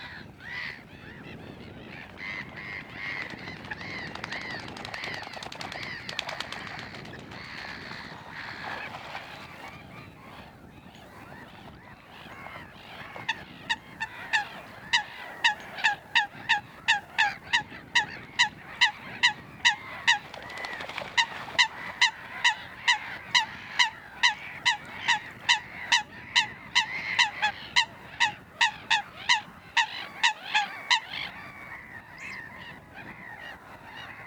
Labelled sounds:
Eurasian Coot (Fulica atra)
- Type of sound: call